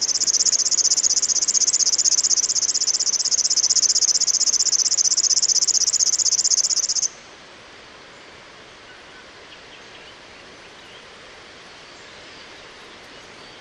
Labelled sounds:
River Warbler (Locustella fluviatilis)
- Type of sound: song